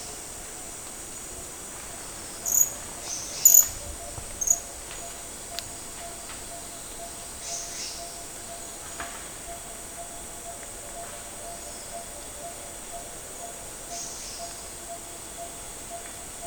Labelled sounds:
Philippine Dwarf Kingfisher (Ceyx melanurus)
- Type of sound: call